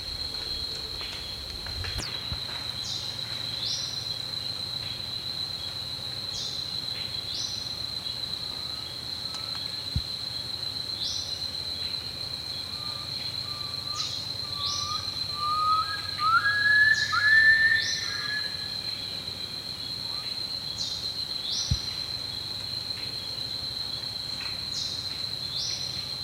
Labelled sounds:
Band-tailed Guan (Penelope argyrotis)
- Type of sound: song